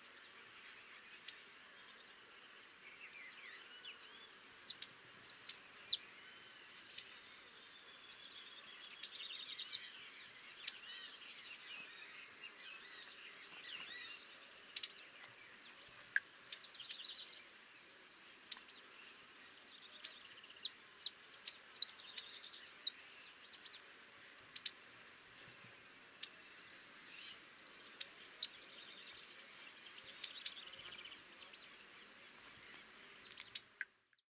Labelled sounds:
Saffron Finch (Sicalis flaveola)
- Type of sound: call and song